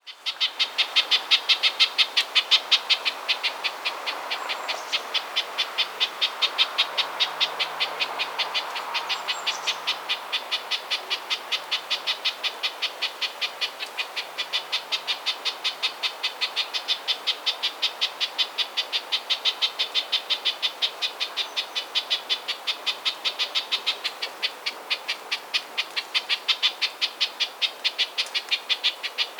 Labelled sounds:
Garden Warbler (Sylvia borin)
- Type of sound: alarm call
- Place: Uutela, Helsinki, Uusimaa, Finland
- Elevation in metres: 10
- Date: 2021-08-13 11:50